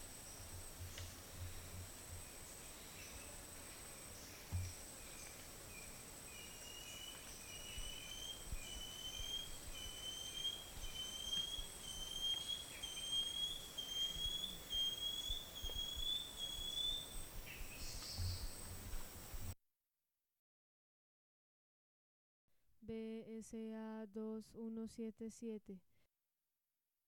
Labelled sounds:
Banded Antbird (Dichrozona cincta)